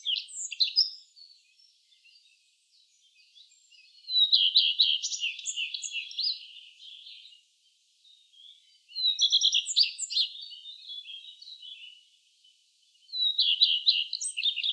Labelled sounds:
Common Redstart (Phoenicurus phoenicurus)
- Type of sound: song